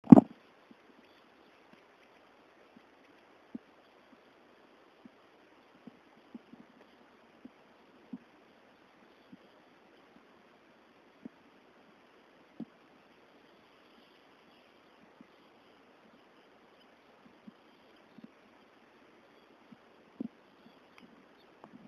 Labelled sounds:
Common Quail (Coturnix coturnix)
- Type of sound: call
- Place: Görlitz (near Gablenz), Dresden, Sachsen, Germany
- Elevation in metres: 130
- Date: 2015-07-11 08:30